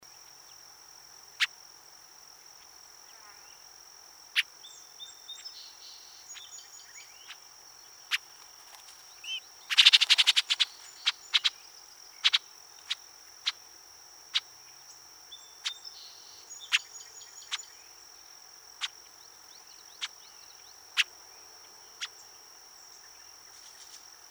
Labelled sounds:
Orchard Oriole (Icterus spurius)
- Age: juvenile
- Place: Lower Moreland (near Huntingdon Valley), Montgomery, Pennsylvania, United States
- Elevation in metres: 40
- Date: 2013-07-25 06:57